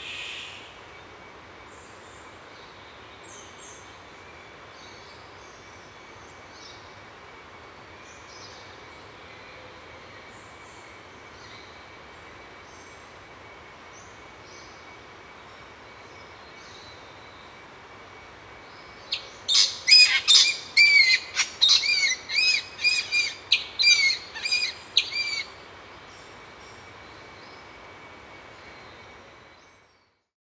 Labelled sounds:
Tooth-billed Bowerbird (Scenopoeetes dentirostris)
- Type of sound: song